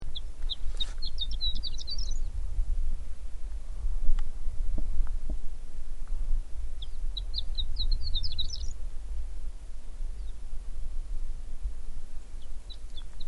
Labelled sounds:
Horned Lark (Eremophila alpestris)
- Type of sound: song
- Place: Big Creek Road, SW of Austin, Lander Cty, Nevada, United States
- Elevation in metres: 1890
- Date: 2012-06-16 05:56
- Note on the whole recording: bird not seen, singing from the ground in the middle of the sage